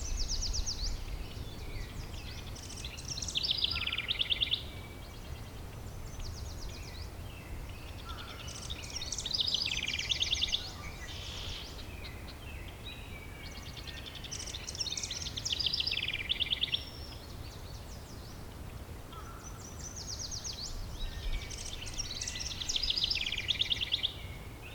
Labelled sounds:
House Wren (Troglodytes aedon)
- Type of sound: song